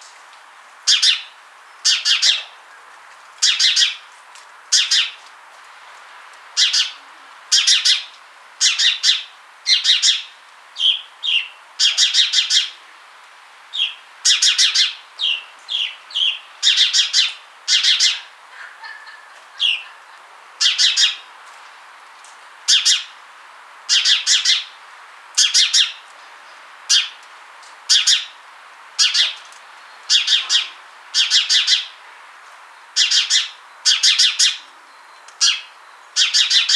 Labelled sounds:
House Sparrow (Passer domesticus)
- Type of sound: call